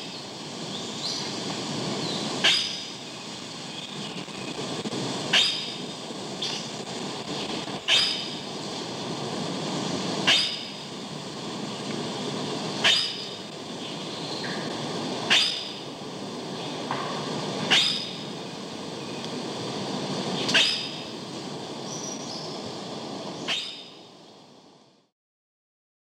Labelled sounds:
Palawan Peacock-Pheasant (Polyplectron napoleonis)
- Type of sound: call